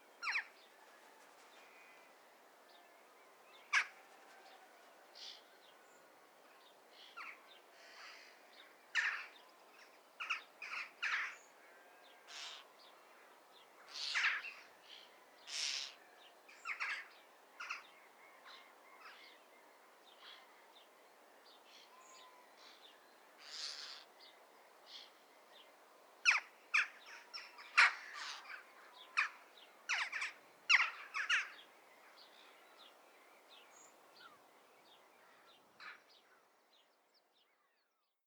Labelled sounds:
Western Jackdaw (Coloeus monedula)
- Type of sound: call